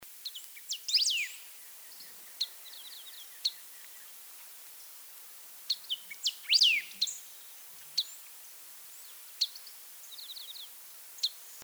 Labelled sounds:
Rufous-collared Sparrow (Zonotrichia capensis)
- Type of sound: call
- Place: Agua Blanca, Santa Cruz, Bolivia
- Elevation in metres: 500
- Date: 2001-09-25 10:00
- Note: Natural 'pip' calls from a bird perched 1.5m up in shrubs in chaco woodland. Overcast and remarkably cool weather